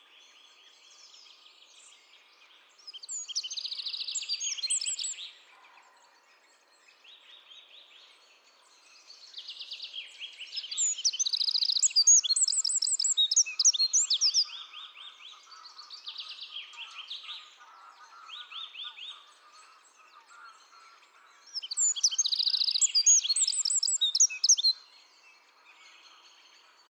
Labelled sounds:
Eurasian Wren (Troglodytes troglodytes)
- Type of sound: song